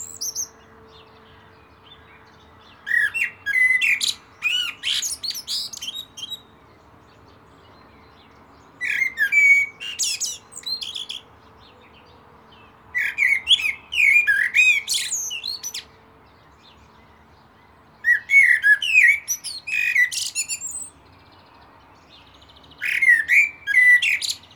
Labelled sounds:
Common Blackbird (Turdus merula)
- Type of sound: song